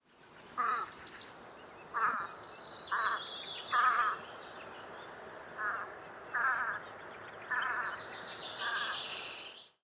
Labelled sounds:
Velvet Scoter (Melanitta fusca)
- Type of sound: flight call
- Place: Norum, Robertsfors Ö, Robertsfors Municipality, Västerbottens län, Sweden
- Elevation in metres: 0
- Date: 2021-06-30 20:00